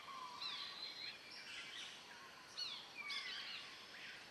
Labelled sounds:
Dusky-chested Flycatcher (Myiozetetes luteiventris)
- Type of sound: song
- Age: adult
- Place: Trilha de águas claras - Serra dos Carajás, Pará, Brazil
- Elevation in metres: 400
- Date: 2023-09-09 8:09
- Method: in the hand